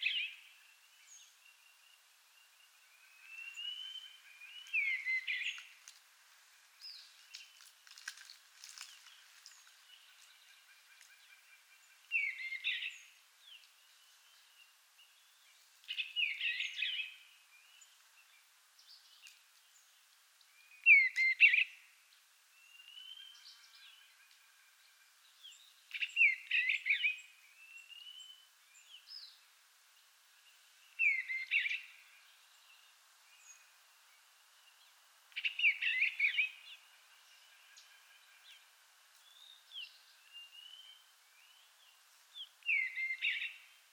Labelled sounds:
Eastern Bluebird (Sialia sialis)
- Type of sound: song